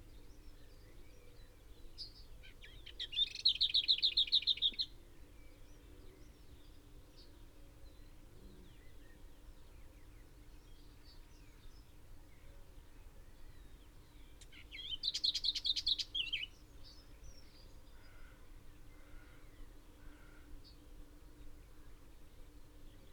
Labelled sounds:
Lesser Whitethroat (Curruca curruca)
- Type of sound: song